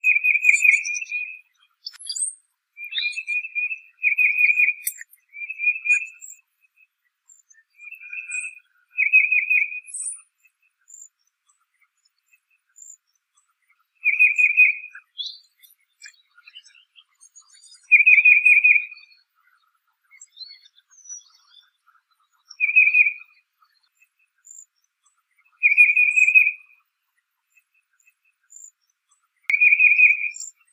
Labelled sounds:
Tufted Titmouse (Baeolophus bicolor)
- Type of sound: call
- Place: 1, Charlotte (near Charlotte), Mecklenburg, North Carolina, United States
- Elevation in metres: 190
- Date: 2013-04-08 09:00